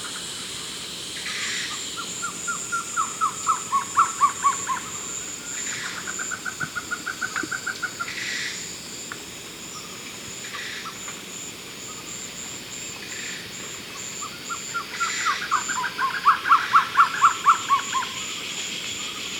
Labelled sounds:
Blue-crowned Trogon (Trogon curucui)
- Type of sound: duet